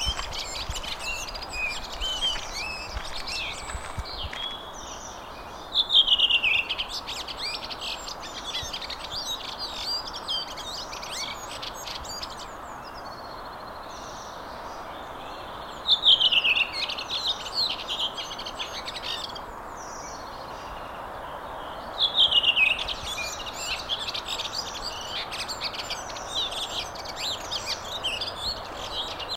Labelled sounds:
Redwing (Turdus iliacus)
- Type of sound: song